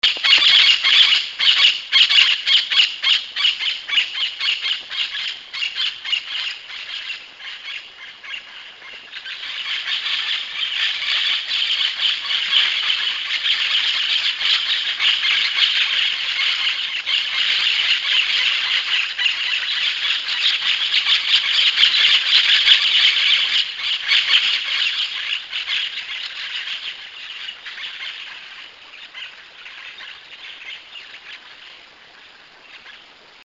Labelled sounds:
Scaly-headed Parrot (Pionus maximiliani)
- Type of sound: flight call
- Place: Vale-do-Cuiabá, Petrópolis, RJ, Brazil
- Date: 2007-05-30 07:35
- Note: several individuals